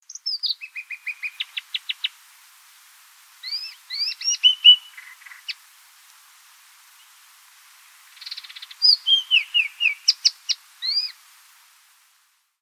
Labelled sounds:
Chestnut-vented Warbler (Curruca subcoerulea)
- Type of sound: song
- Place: Carlisle Bridge, Grahamstown, Western District, Eastern Cape, South Africa
- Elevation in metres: 460
- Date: 2017-02-06 08:13